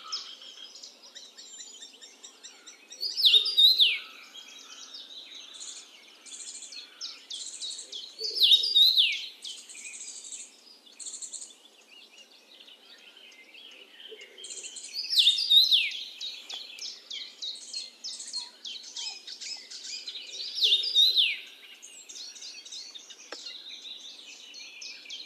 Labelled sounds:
Common Rosefinch (Carpodacus erythrinus)
- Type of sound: song